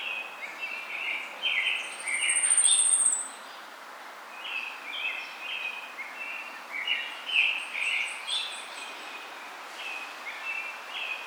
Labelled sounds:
Blackpoll Warbler (Setophaga striata)
- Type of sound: song